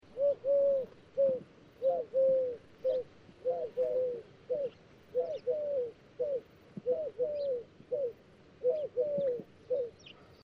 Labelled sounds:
Eurasian Collared Dove (Streptopelia decaocto)
- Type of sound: song
- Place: Pantà de l'Arrós, Segrià, Catalunya, Spain
- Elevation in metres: 160
- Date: 2011-09-04 09:26